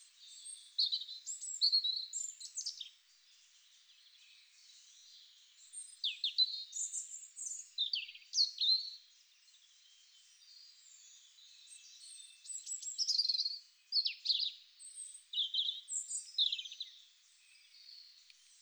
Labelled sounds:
European Robin (Erithacus rubecula)